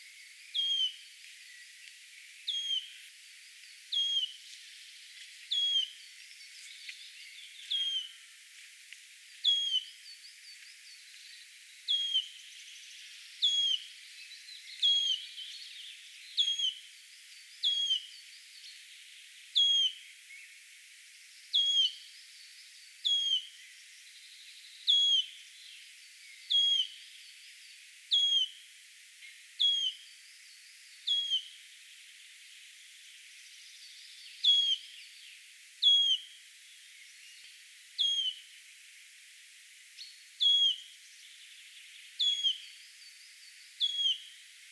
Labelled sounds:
Wood Warbler (Phylloscopus sibilatrix)
- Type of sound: call
- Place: Gmina Sztutowo, nowodworski, pomorskie, Poland
- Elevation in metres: 20
- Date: 2019-06-07 15:30